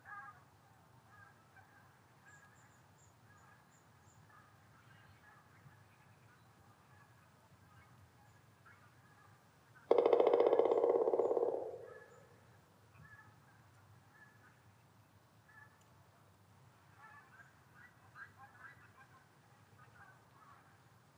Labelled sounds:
Black Woodpecker (Dryocopus martius)
- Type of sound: drumming